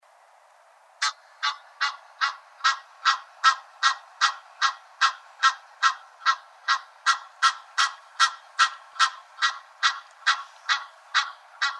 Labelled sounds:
Egyptian Goose (Alopochen aegyptiaca)
- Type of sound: call
- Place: Huis Clingendael eo, Wassenaar, ZH, Netherlands
- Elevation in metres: 00
- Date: 2014-02-28 19:00